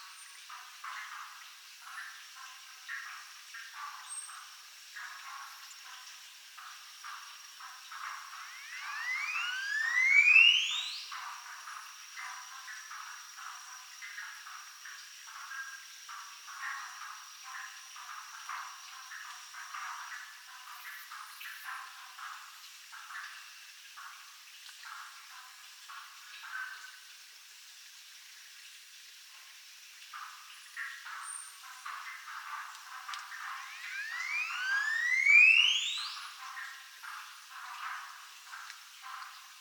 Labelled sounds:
Highland Guan (Penelopina nigra)
- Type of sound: song